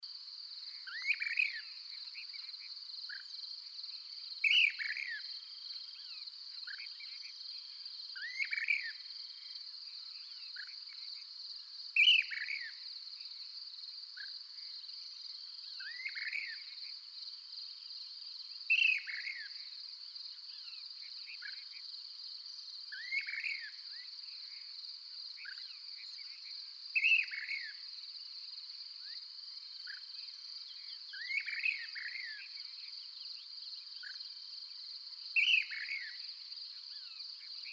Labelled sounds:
Brown-crested Flycatcher (Myiarchus tyrannulus)
- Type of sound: dawn song
- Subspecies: magister
- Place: Portal, Arizona, United States
- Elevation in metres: 1400
- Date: 2012-07-07 04:41